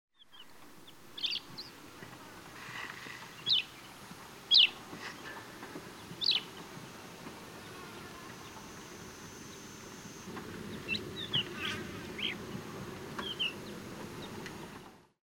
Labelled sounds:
Grey-backed Sparrow-Lark (Eremopterix verticalis)
- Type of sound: call
- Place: Etosha National Park, Namibia
- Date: 2016-11-14 10:00